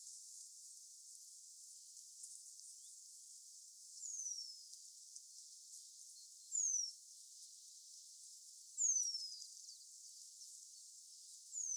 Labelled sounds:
Eurasian Penduline Tit (Remiz pendulinus)